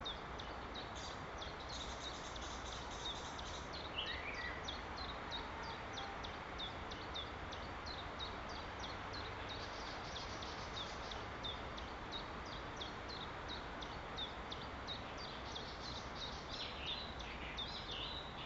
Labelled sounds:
Icterine Warbler (Hippolais icterina)
- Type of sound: imitation, song, imitation anxiety among fieldfare
- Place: Cheboksary, gorod Cheboksary, Chuvashia, Russian Federation
- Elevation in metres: 170
- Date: 2013-06-27 13:00